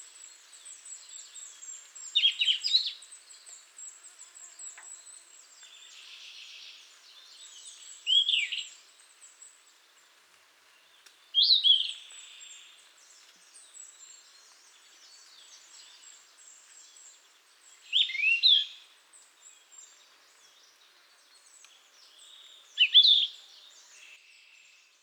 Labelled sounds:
Yellow-rumped Flycatcher (Ficedula zanthopygia)
- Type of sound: song